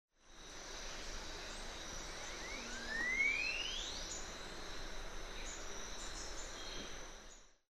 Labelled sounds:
Highland Guan (Penelopina nigra)
- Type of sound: call
- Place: RNP Los Tarrales, Suchitepéquez, Guatemala
- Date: 2024-02-10 17:00